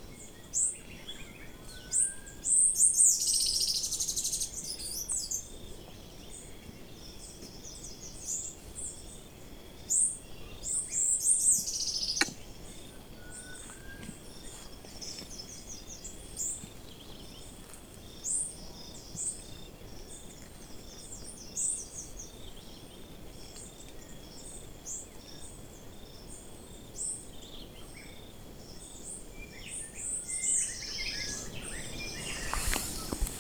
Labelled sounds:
Yellow-headed Brushfinch (Atlapetes flaviceps)
- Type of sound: song